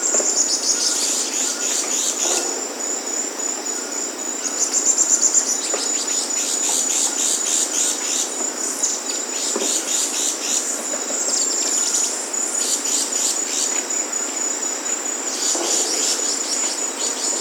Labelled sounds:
Rufous-backed Stipplethroat (Epinecrophylla haematonota)